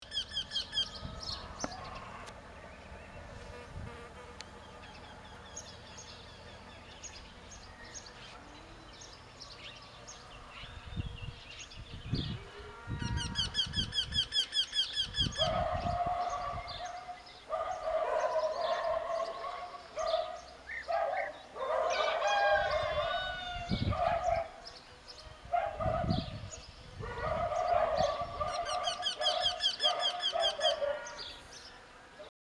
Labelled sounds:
Eurasian Wryneck (Jynx torquilla)
- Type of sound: song
- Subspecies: torquilla
- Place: Toky, Pidvolochys'kyi district, Ternopil's'ka oblast, Ukraine
- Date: 2019-05-10 08:08